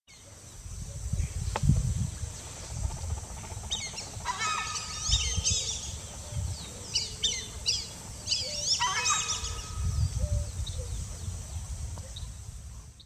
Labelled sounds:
Black-bellied Whistling Duck (Dendrocygna autumnalis)
- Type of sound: song
- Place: Salto Grande- Departamento de Salto, Uruguay
- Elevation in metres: 40
- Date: 2019-11-10 09:00